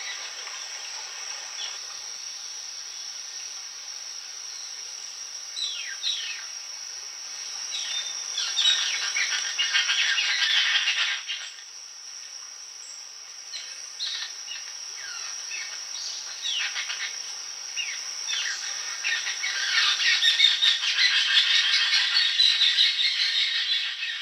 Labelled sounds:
Ashy-headed Laughingthrush (Argya cinereifrons)